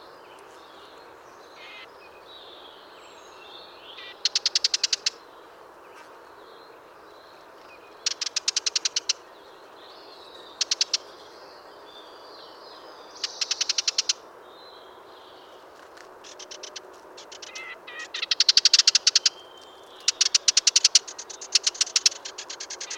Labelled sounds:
Sardinian Warbler (Curruca melanocephala)